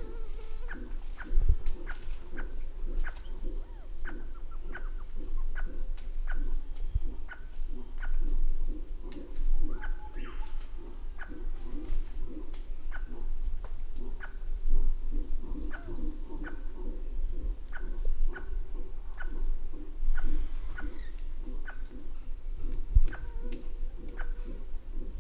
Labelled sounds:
White-tailed Trogon (Trogon chionurus)
- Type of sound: song